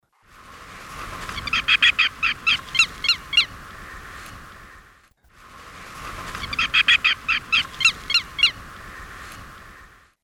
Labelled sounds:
Andean Lapwing (Vanellus resplendens)
- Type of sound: call
- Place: Napo: Antisana, Ecuador
- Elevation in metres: 4000